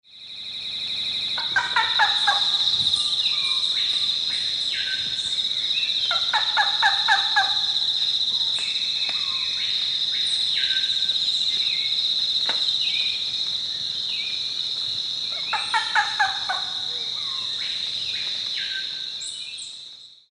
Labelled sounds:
Red-throated Caracara (Ibycter americanus)
- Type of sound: call
- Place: Pastaza: Churunalpi, 5 km N Canelos, Ecuador
- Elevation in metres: 600
- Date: 1996-09-17 7:20